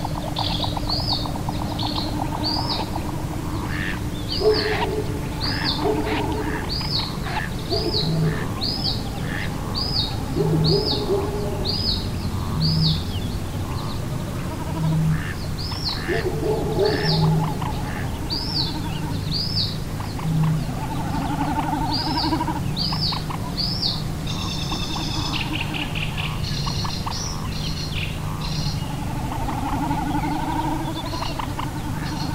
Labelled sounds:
Jack Snipe (Lymnocryptes minimus)
- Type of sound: song